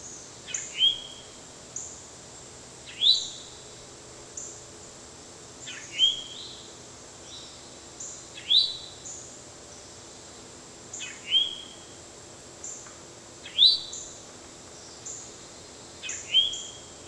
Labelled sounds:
Eastern Towhee (Pipilo erythrophthalmus)
- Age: adult
- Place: Pittsburgh, Allegheny County, Pennsylvania, United States
- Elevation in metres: 340
- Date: 2011-08-08 13:30
- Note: No modification. Beechwood Farms Nature Reserve, but no exact coordinates within that. Same bird as on XC880411 and XC880410